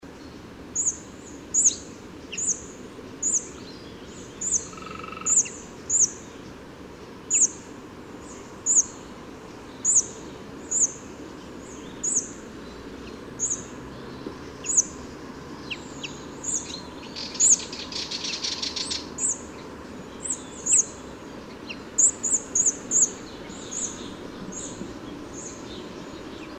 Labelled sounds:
Hawfinch (Coccothraustes coccothraustes)
- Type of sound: call
- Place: El Baix Llobregat (near Abrera), Barcelona, Catalunya, Spain
- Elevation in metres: 90
- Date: 2019-11-30 09:30
- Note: Fringilla coelebs, flight call 0:02, 0:15... ; Dryobates minor, drumming 0:04; Sylvia melanocephala 0:17